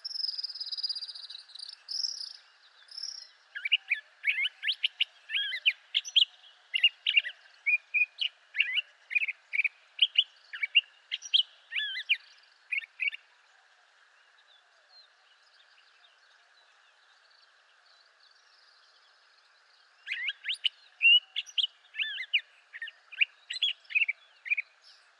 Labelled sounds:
Curve-billed Thrasher (Toxostoma curvirostre)
- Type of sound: song